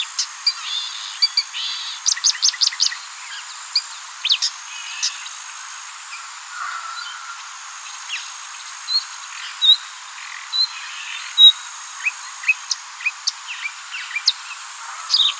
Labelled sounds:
Marsh Warbler (Acrocephalus palustris)
- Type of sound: song